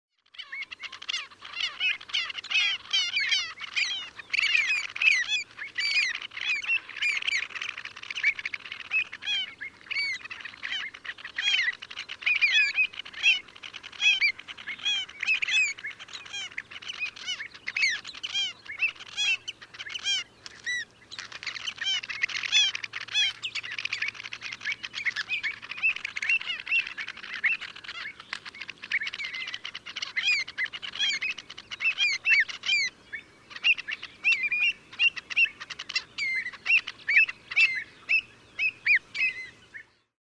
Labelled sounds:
Pied Avocet (Recurvirostra avosetta)
- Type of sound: call
- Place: Scherpenisse, Tholen, Zeeland, Netherlands
- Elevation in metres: 0
- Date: 2019-05-23 08:15
- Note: Interaction calls of several birds, with plenty of pulli in sight